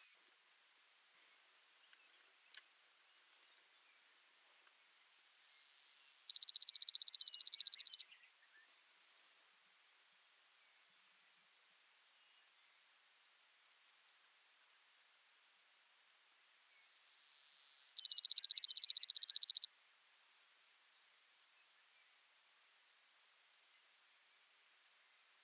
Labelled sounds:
Brewer's Sparrow (Spizella breweri)
- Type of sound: song